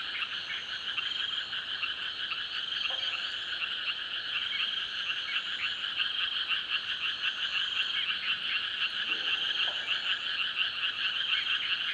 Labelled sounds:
Broad-palmed Frog (Litoria latopalmata)
- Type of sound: advertisement call